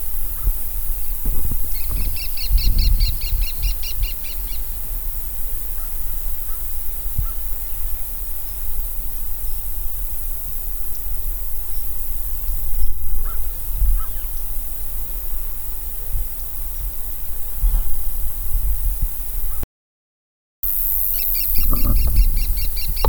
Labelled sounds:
American Kestrel (Falco sparverius)